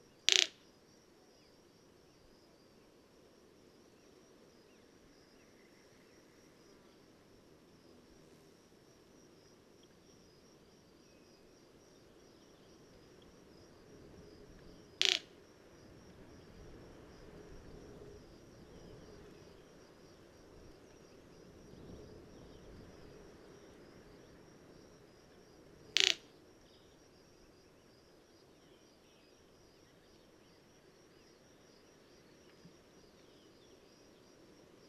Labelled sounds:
Greater Roadrunner (Geococcyx californianus)
- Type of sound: bill rattle